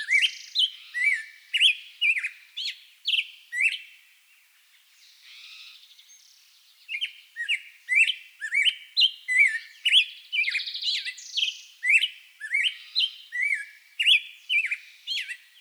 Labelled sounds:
Black-headed Grosbeak (Pheucticus melanocephalus)
- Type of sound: dawn song